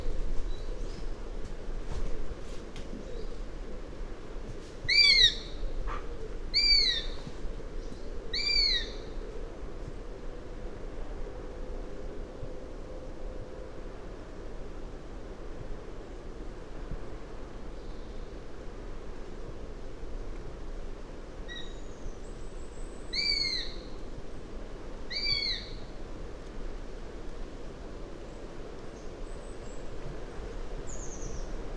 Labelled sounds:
Eurasian Sparrowhawk (Accipiter nisus)
- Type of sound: begging call
- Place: Farsid (near Rostellan), Cork, County Cork, Ireland
- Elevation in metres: 10
- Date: 2022-07-25 17:30